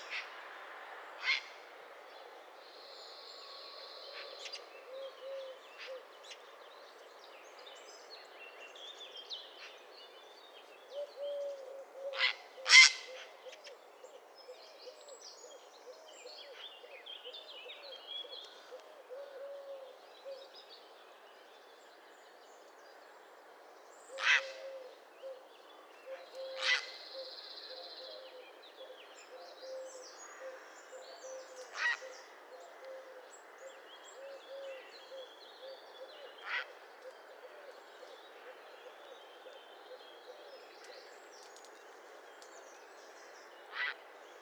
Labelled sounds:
Grey Heron (Ardea cinerea)
- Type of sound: flight call